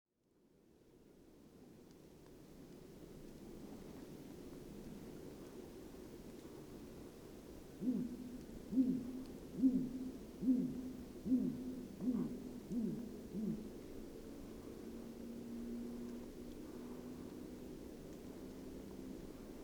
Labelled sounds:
Great Grey Owl (Strix nebulosa)
- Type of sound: song
- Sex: male
- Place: Tibro kommun, Västra Götalands län, Sweden
- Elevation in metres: 120
- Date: 2017-02-26 08:12
- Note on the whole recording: Melting snow dripping from the trees